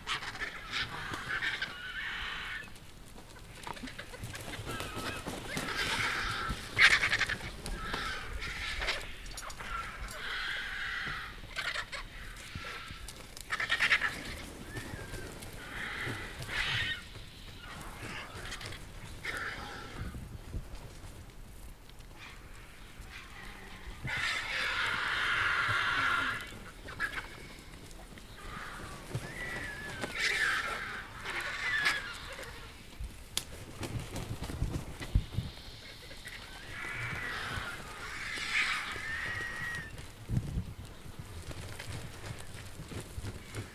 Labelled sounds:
Griffon Vulture (Gyps fulvus)
- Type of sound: call